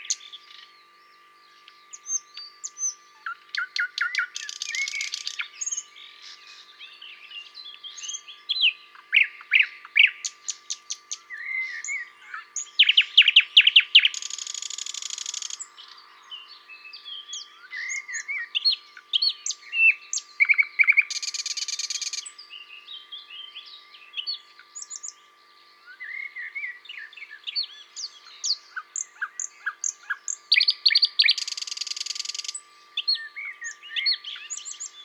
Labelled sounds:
Thrush Nightingale (Luscinia luscinia)